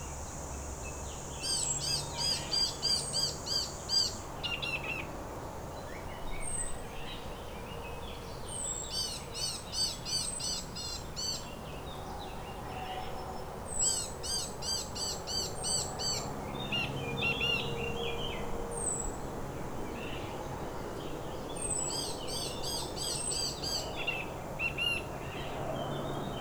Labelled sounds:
Eurasian Blackcap (Sylvia atricapilla)